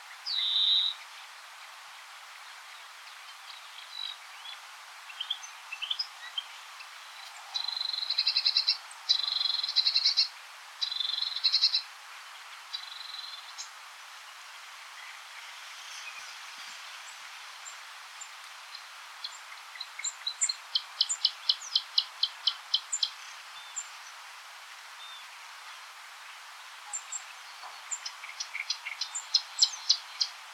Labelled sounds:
Marsh Warbler (Acrocephalus palustris)
- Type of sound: song